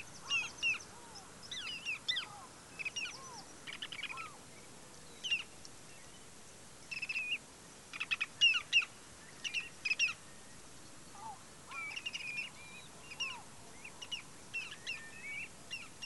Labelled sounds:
Ruddy Turnstone (Arenaria interpres)
- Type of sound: flight call